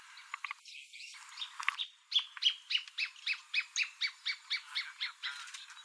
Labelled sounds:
Chestnut-backed Thornbird (Phacellodomus dorsalis)
- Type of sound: song
- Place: Hacienda Limón, west of Balsas, Cajamarca, Peru
- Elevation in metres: 1750
- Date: 2006-10-02 16:00
- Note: 99%, id supported by Sjoerd Mayer. Singing bird not seen, though seen in general area. Heavily filtered. The high 'tsiek' call might concern Gray-winged incafinch